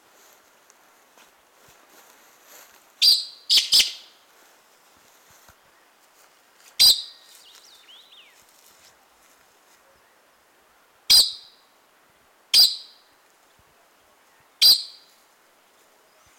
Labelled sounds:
Yellow-billed Blue Magpie (Urocissa flavirostris)
- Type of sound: call